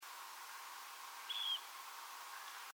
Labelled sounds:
Dunlin (Calidris alpina)
- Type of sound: nocturnal flight call
- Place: Great Britain (near Hexham), Northumberland, England, United Kingdom
- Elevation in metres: 150
- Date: 2021-09-13 22:00
- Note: Nocmig recording from garden. Telinga stereo mic mk2 and parabola. High pass filter 1.25 kHz